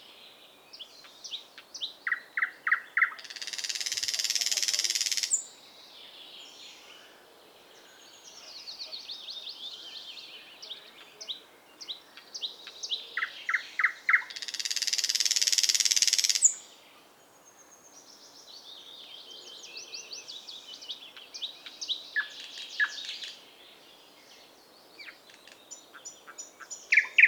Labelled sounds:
Thrush Nightingale (Luscinia luscinia)
- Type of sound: song